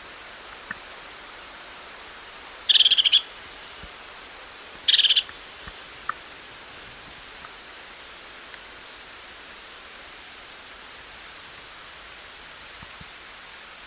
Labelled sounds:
African Blue Tit (Cyanistes teneriffae)
- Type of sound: call